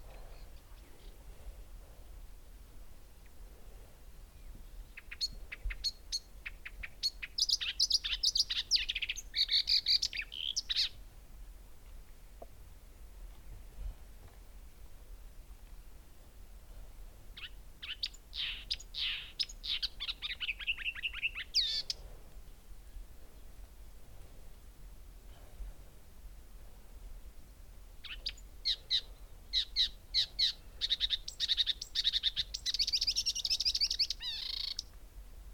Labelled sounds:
Marsh Warbler (Acrocephalus palustris)
- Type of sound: song